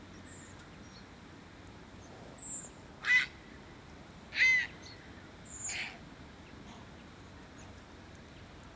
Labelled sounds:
Grey Heron (Ardea cinerea)
- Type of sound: flight call
- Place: Wijk bij Duurstede, Wijk bij Duurstede, Utrecht, Netherlands
- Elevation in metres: 4
- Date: 2019-11-09 8:08